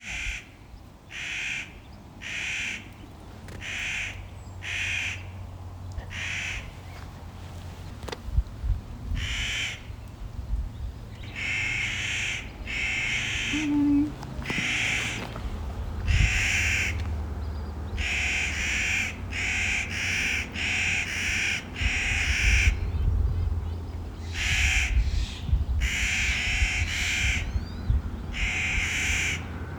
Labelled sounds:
Clark's Nutcracker (Nucifraga columbiana)
- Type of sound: call
- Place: Estes Park, Larimer County, Colorado, United States
- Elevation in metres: 2400
- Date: 2023-10-08 11:36
- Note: 2 birds sitting near the top of a Ponderosa Pine calling